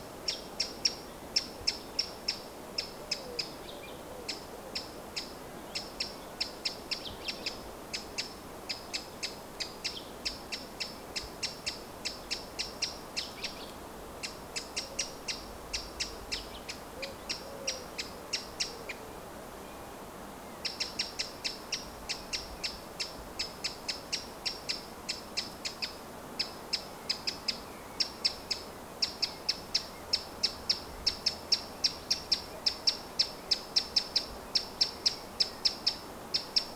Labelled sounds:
Eurasian Wren (Troglodytes troglodytes)
- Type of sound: alarm call